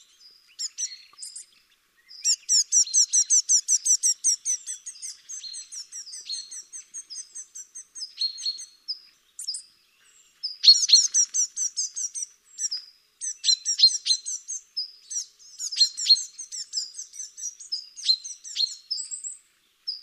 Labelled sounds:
Coal Tit (Periparus ater)
- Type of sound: call